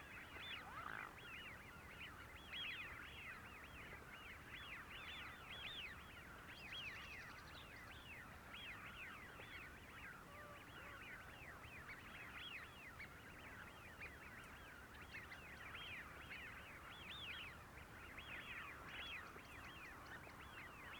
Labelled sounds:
Eurasian Wigeon (Mareca penelope)
- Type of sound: call